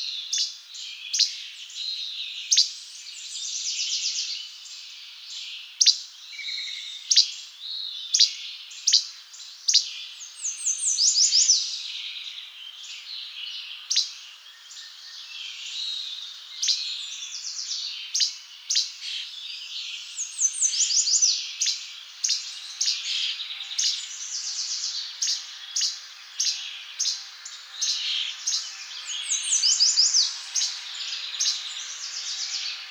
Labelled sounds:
Least Flycatcher (Empidonax minimus)